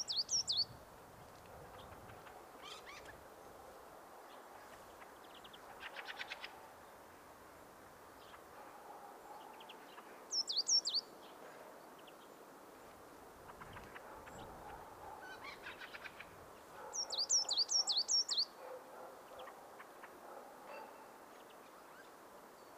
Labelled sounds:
Coal Tit (Periparus ater)
- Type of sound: song